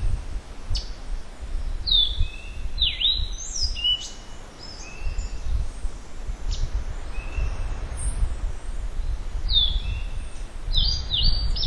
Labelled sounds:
Sooty Fox Sparrow (Passerella unalaschcensis)
- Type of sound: song